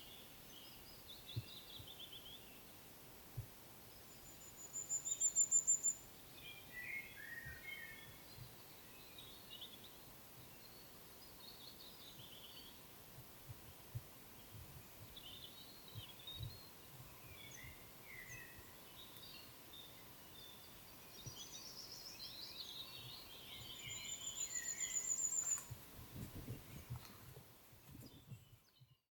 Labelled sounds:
Common Firecrest (Regulus ignicapilla)
- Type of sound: song